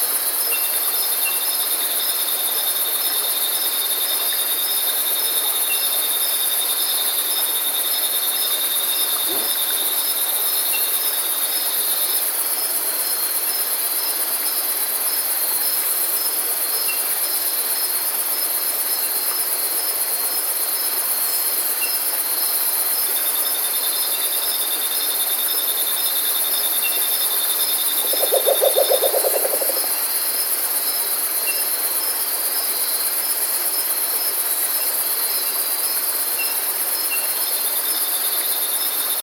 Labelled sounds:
Band-bellied Owl (Pulsatrix melanota)
- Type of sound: song